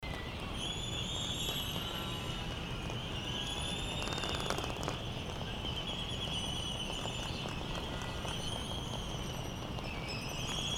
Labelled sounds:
Laysan Albatross (Phoebastria immutabilis)
- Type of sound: call, song
- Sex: female, male
- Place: Sand Island Midway Atoll, United States
- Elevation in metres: 10
- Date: 2012-03-18 06:55
- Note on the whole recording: Laysan albatross soundscape ... open mics either side of a fur covered table tennis bat ... used as a baffle